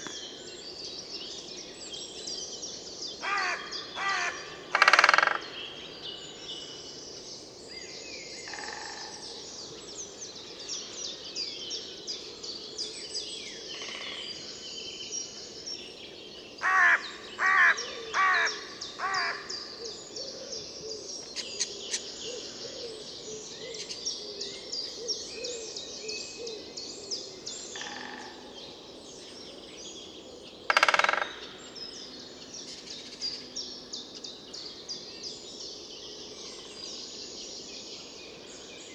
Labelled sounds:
Great Spotted Woodpecker (Dendrocopos major)
- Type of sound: drumming